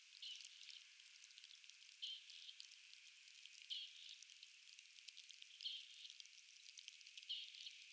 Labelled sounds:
Grey Partridge (Perdix perdix)
- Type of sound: call
- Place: Arrondissement de Compiègne (near Candor), Oise, Hauts-de-France, France
- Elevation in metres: 70
- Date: 2023-10-02 06:58
- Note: Nocmig : enregistreur Zoom H5, micros omnidirectionnels (stéréo), high pass filter 1000 Hz Habitat : village, openfields, boisements SNR : 23 dB (ISO/ITU)